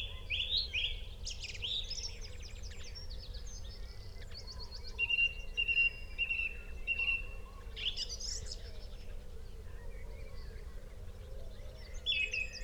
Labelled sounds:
Song Thrush (Turdus philomelos)
- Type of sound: song